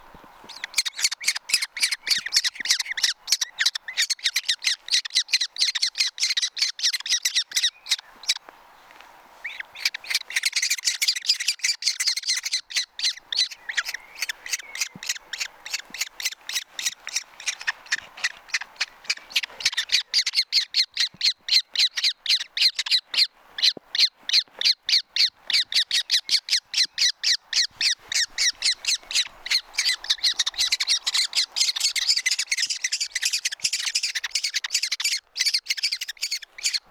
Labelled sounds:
Common Kestrel (Falco tinnunculus)
- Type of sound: begging call, bird in hand, hatchling or nestling
- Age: nestling
- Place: Great Britain (near Thrussington), Leicestershire, England, United Kingdom
- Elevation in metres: 100
- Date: 2020-06-10 15:29
- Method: field recording, in the hand
- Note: Comments: Three hatchlings in hand during ringing (BTO licensed handlers; monitoring for local nestbox project). Recording modifications: No edits. Recorded using Olympus LS-P1. Habitat (inc. vegetation and level): Sparse vegetation in a pasture field. Birds from a nestbox, sitting on ringer's lap. Behaviour: Three birds begging. Sex (with ID cues): None. Weather and other conditions: Damp and showery afternoon. Comments on other birds: None